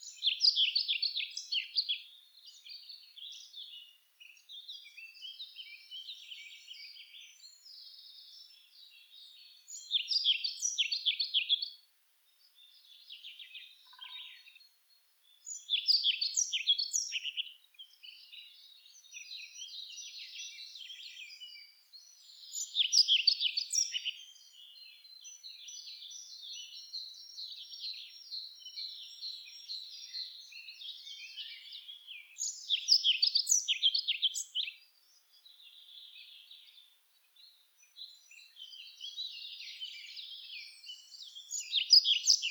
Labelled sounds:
European Pied Flycatcher (Ficedula hypoleuca)
- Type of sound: song